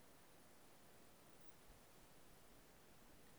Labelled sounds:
Macpherson's Striped Bush-cricket (Odontura macphersoni)
- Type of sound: calling song
- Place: (Extremadura - Cáceres); Puerto del Piornal, above Garganta da Olla, 2016-07-04 loc 1, Spain
- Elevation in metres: 1271
- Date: 2016-07-07